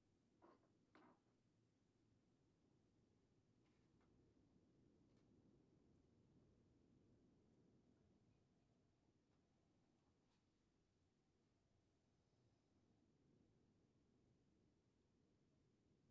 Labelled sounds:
Tosevsk's Plump Bush-cricket (Isophya tosevski)
- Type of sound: calling song